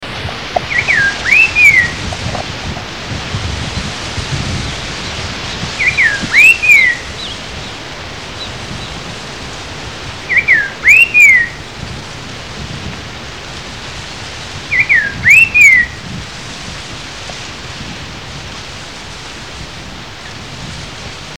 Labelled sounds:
Scarlet-faced Liocichla (Liocichla ripponi)
- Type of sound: song
- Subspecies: ripponi
- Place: Doi Ang Khang, North Western Thailand, Thailand
- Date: 1997-01-02
- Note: bird singing from bush. Often split as Scarlet-faced Liocichla